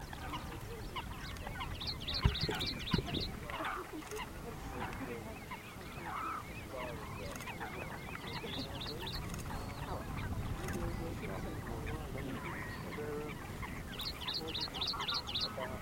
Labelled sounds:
Richard's Pipit (Anthus richardi)
- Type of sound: nocturnal flight call, song
- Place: Bayankhongor, Mongolia
- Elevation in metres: 1200
- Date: 2017-05-25 09:00